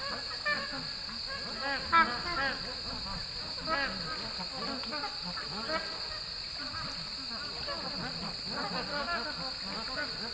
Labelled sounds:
Magpie Goose (Anseranas semipalmata)
- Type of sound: call